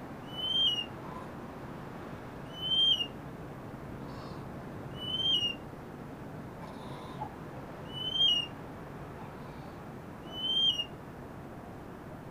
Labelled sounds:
Black-bellied Storm Petrel (Fregetta tropica)
- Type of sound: song